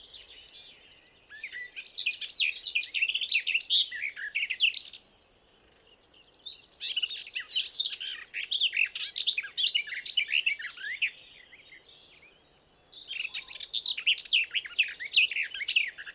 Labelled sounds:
Garden Warbler (Sylvia borin)
- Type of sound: song